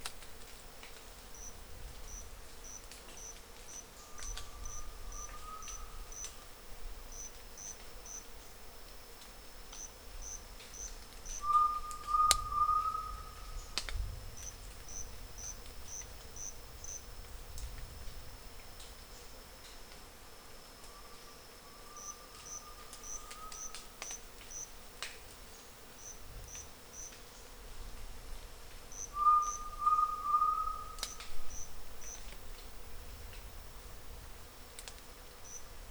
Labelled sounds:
Undulated Tinamou (Crypturellus undulatus)
- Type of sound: song